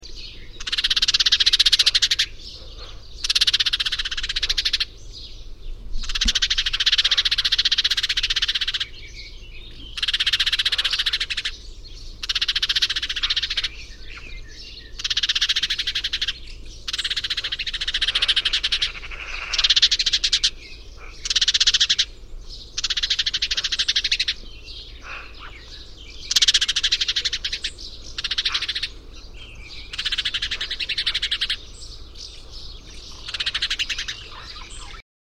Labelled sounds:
House Sparrow (Passer domesticus)
- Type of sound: call
- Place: Auroux, Lozère, Occitanie, France
- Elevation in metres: 1100
- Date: 2018-07-15 07:30